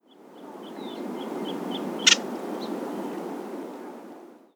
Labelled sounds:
Ruby-crowned Kinglet (Corthylio calendula)
- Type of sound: call
- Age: adult
- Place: Los Osos, Montana de Oro Campground, San Luis Obispo County, California, United States
- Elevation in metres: 20
- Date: 2020-11-21 11:11